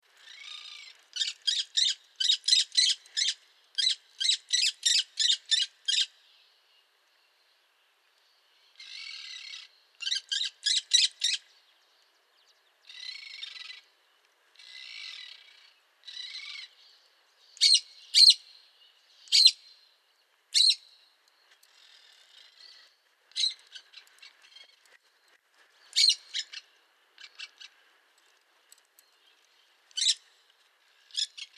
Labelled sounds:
Cliff Parakeet (Myiopsitta luchsi)
- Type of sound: call
- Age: adult
- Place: Reserva Paraba Frente Roja (Armonia), Departamento de Cochabamba, Bolivia
- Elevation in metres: 1500
- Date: 2021-11-20 15:55
- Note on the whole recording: one, then two, perched; much wind; includes good, quiet trills